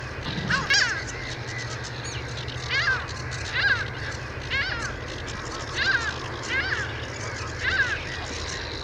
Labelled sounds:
Mediterranean Gull (Ichthyaetus melanocephalus)
- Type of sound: call
- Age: adult
- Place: Haastrecht, Krimpenerwaard, Zuid-Holland, Netherlands
- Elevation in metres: 0
- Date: 2021-05-01 08:00
- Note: Two calling adults in breeding plumage flying over